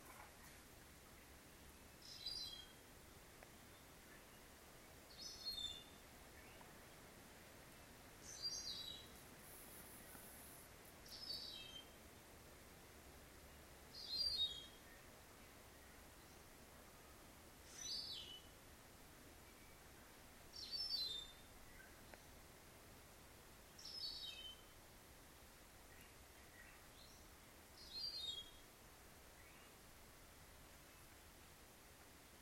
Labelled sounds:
Russet Nightingale-Thrush (Catharus occidentalis)
- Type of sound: song
- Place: Nevado de Colima, Jalisco, Mexico
- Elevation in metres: 2045
- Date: 2010-05-27 20:27